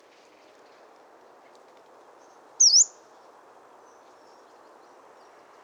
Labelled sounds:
Yellow-browed Warbler (Phylloscopus inornatus)
- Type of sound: call
- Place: Herblay, Val-d'Oise, Île-de-France, France
- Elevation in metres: 20
- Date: 2020-11-28 08:00